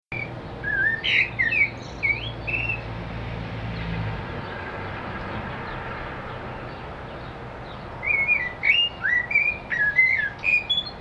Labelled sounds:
Common Blackbird (Turdus merula)
- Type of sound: Road noises, song
- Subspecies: merula
- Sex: male
- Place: Parentis-en-Born, Landes forest, Aquitaine, France
- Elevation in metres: 40
- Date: 2013-03-29 14:30
- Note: Low Pass Filter. Cherry Laurel. Bird perched at treetop and singing. Breeding plumage